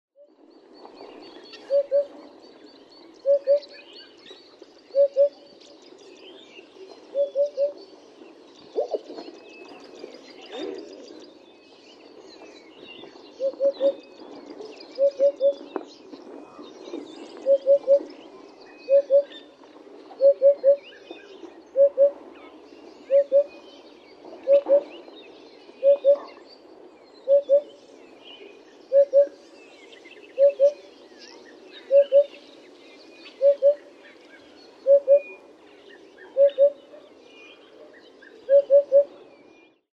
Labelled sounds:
African Hoopoe (Upupa africana)
- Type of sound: song
- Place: Ladysmith area, Kwazulu-Natal, South Africa
- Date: 2014-10-27 10:00